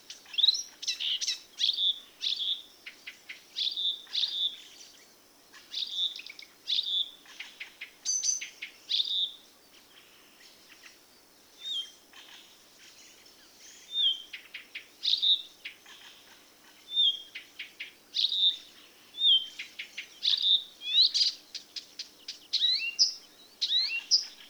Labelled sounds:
Blyth's Reed Warbler (Acrocephalus dumetorum)